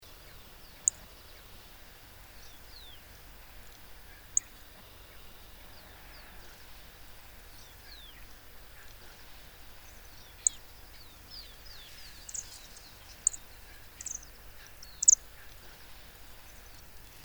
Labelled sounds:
Austral Negrito (Lessonia rufa)
- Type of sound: call
- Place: Porvenir, Tierra del Fuego, XII Region, Chile
- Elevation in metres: 0
- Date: 2011-10-25 18:50
- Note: natural vocalization; calls from a pair of male birds chasing each other